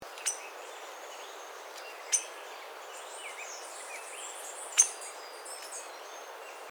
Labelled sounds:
Yellow-thighed Brushfinch (Atlapetes tibialis)
- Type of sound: call
- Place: Sendero Los Quetzales, Chiriqui Province, Panama
- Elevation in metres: 2350
- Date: 2009-03-22 10:00
- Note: the most common call from this species